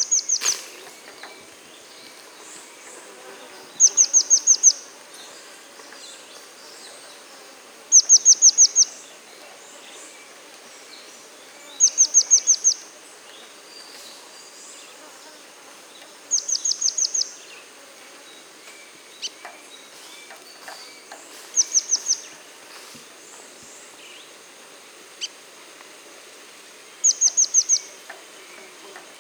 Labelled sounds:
Inambari Gnatcatcher (Polioptila attenboroughi)
- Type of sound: song